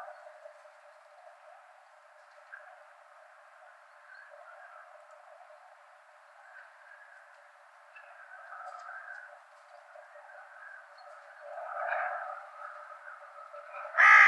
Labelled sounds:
Carrion Crow (Corvus corone)
- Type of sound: call